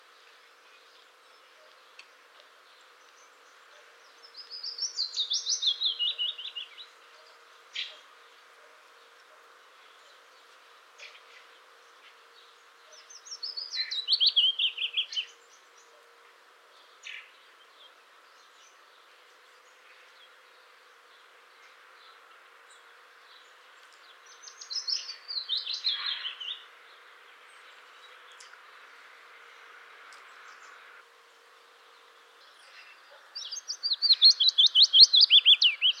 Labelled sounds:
Willow Warbler (Phylloscopus trochilus)
- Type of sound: song
- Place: Coulaines, Sarthe, Pays de la Loire, France
- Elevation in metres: 50
- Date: 2021-04-15 11:00